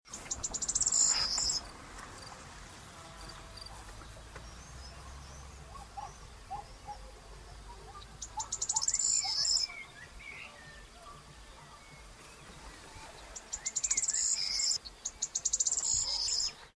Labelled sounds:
Corn Bunting (Emberiza calandra)
- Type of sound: song
- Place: Donões, Montalegre, Vila Real, Portugal
- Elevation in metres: 950
- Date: 2019-06-15 09:30